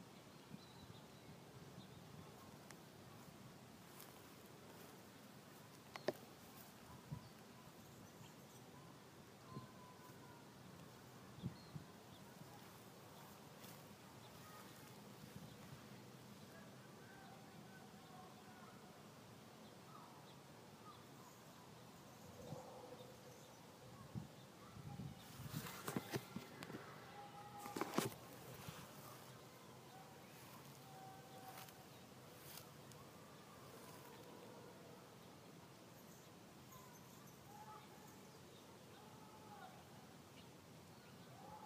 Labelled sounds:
Anna's Hummingbird (Calypte anna)
- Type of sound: call
- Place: Poway, San Diego County, California, United States
- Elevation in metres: 300
- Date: 2016-07-28 15:32